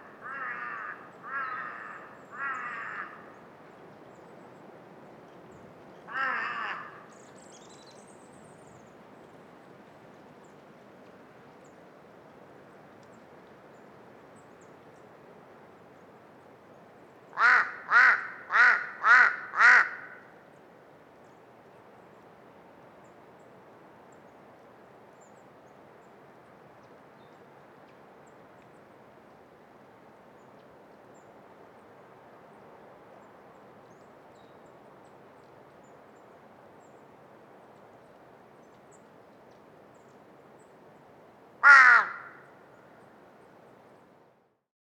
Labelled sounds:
Large-billed Crow (Corvus macrorhynchos)
- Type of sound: call